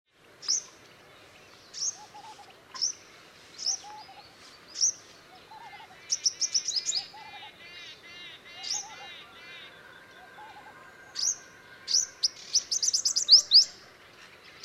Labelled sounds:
Purple Sunbird (Cinnyris asiaticus)
- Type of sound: call, song
- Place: Keoladeo National Park, Bharatpur, Rajasthan, India
- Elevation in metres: 170
- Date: 2019-02-19 10:15